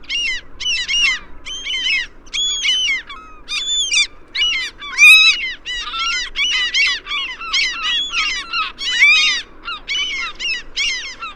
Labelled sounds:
Common Gull (Larus canus)